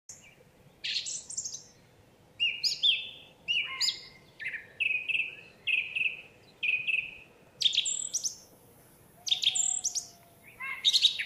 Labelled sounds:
Song Thrush (Turdus philomelos)
- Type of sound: song
- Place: Oder-Spree (near Spreenhagen), Brandenburg, Germany
- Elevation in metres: 40
- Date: 2019-03-24 05:30